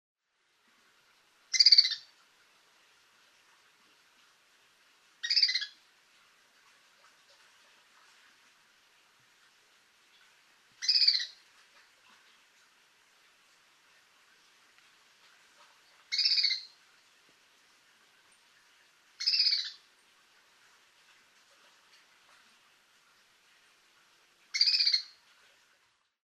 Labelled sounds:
Perija Tapaculo (Scytalopus perijanus)
- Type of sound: call
- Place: Chamicero del Perijá Proaves Reserve, Cesar, Colombia
- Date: 2021-11-10 15:00